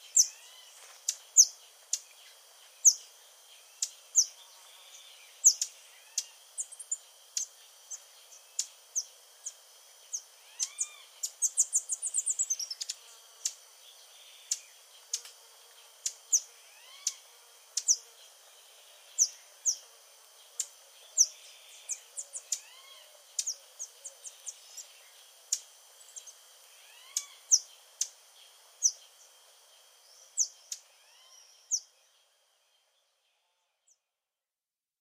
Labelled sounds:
Yellow-backed Tanager (Hemithraupis flavicollis)
- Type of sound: call